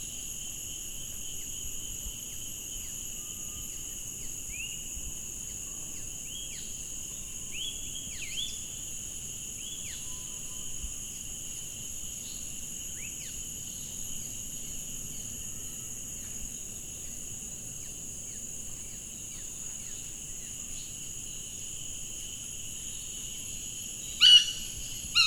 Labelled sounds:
Micronesian Megapode (Megapodius laperouse)
- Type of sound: song